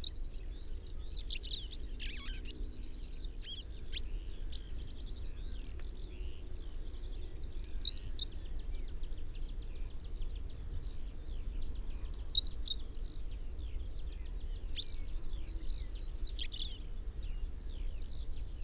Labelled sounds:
Western Yellow Wagtail (Motacilla flava)